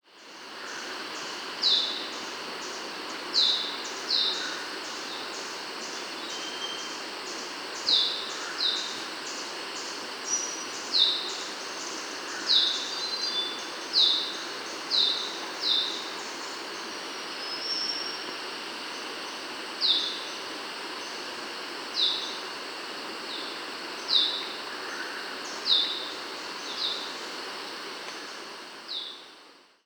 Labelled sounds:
Bornean Whistler (Pachycephala hypoxantha)
- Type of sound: call
- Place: Mount Kinabalu, Sabah, Borneo, Malaysia
- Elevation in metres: 3600
- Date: 2014-01-06 16:57